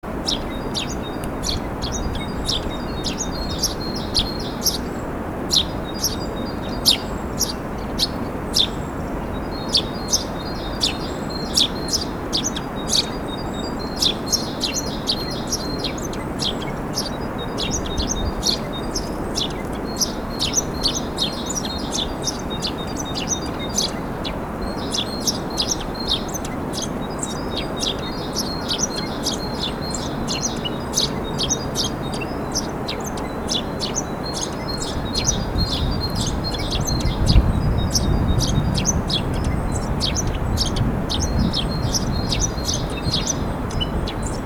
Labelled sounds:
Eurasian Tree Sparrow (Passer montanus)
- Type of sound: song
- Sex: male
- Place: Cheboksary, gorod Cheboksary, Республика Чувашская - Чувашия, Russian Federation
- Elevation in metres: 190
- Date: 2014-03-14 12:00